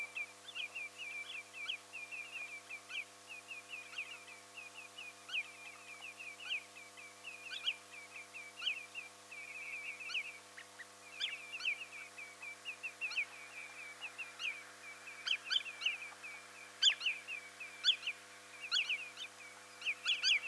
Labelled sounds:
Marsh Sandpiper (Tringa stagnatilis)
- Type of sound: nocturnal flight call
- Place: Stepnoy, Sozak, South Kazakhstan Province, Kazakhstan
- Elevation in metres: 260
- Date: 2022-04-24 01:35